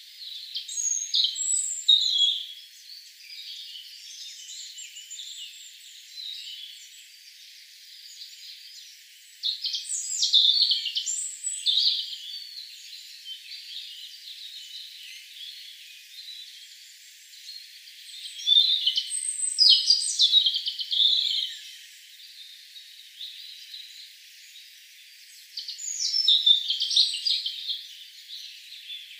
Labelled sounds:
European Robin (Erithacus rubecula)
- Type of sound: song